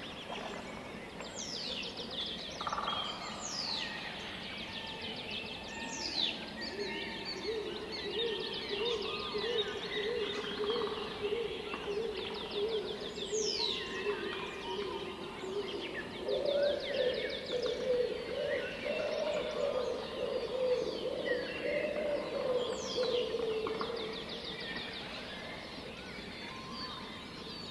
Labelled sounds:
Common Wood Pigeon (Columba palumbus)